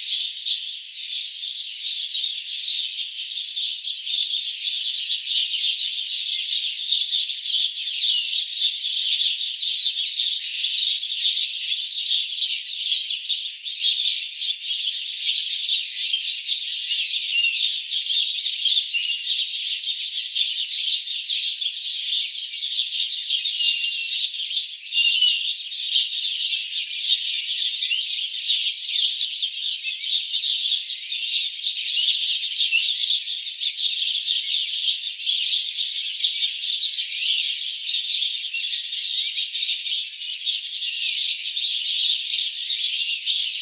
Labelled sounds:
House Sparrow (Passer domesticus)
- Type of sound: call